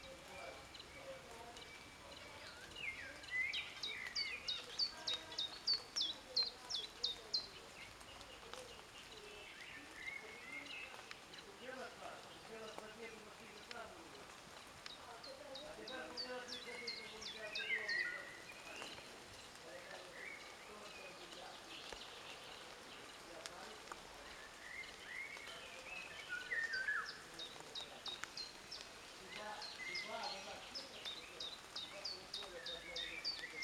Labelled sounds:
Common Chiffchaff (Phylloscopus collybita)
- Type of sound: song